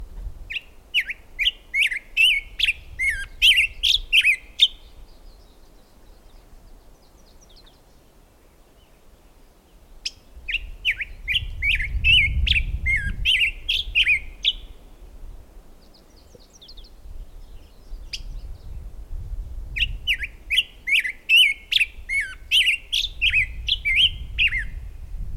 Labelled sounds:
Black-headed Grosbeak (Pheucticus melanocephalus)
- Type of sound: song
- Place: Oak Grove CG, UT, United States
- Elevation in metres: 2000
- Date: 2013-05-11 15:00
- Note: Sitting about 10 feet up a Gambel's Oak